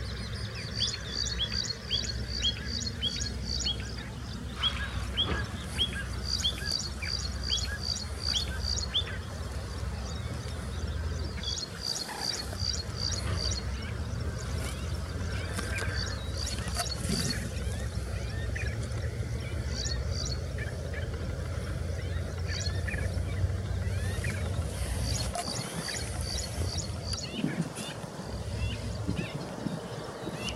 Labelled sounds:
Basra Reed Warbler (Acrocephalus griseldis)
- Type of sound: song